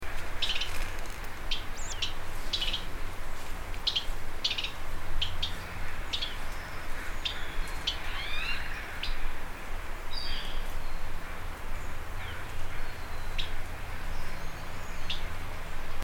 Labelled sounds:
Bewick's Wren (Thryomanes bewickii)
- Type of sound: call
- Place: Swan Lake, Victoria, Vancouver Island, BC, Canada
- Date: 2012-10-11 17:33